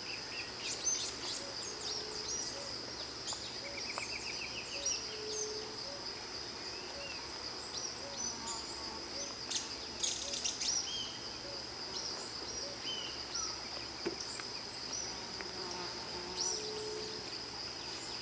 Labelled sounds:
Minas Gerais Tyrannulet (Phylloscartes roquettei)
- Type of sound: song